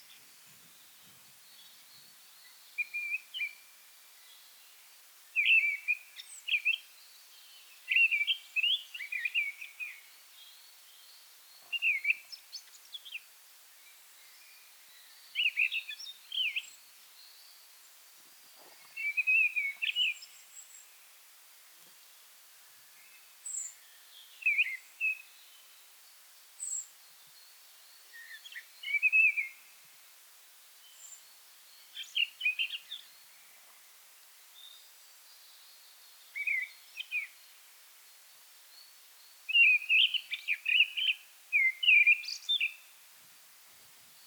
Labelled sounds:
Mistle Thrush (Turdus viscivorus)
- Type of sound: song